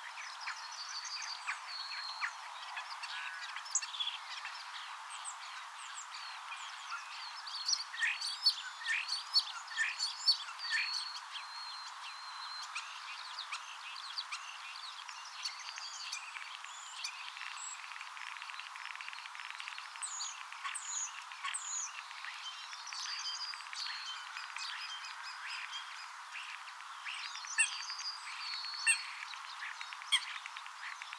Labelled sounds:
Common Starling (Sturnus vulgaris)
- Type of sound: song